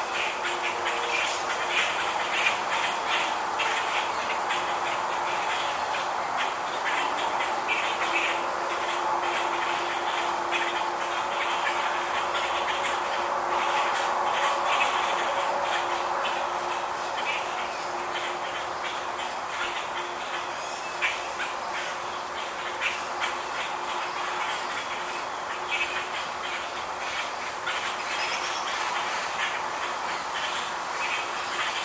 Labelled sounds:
Common Grackle (Quiscalus quiscula)
- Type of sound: flight call